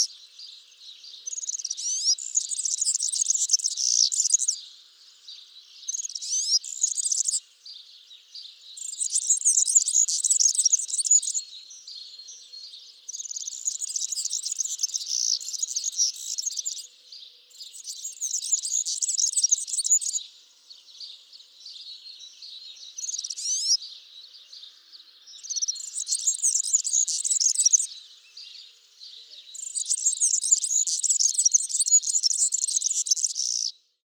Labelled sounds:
European Serin (Serinus serinus)
- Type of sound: song